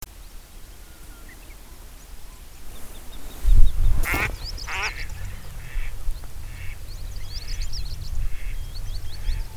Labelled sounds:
Eastern Spot-billed Duck (Anas zonorhyncha)
- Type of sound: call
- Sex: female, male
- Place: Khasanskiy rayon, Primorskiy kray, Russian Federation
- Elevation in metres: 130
- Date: 2015-04-24 20:00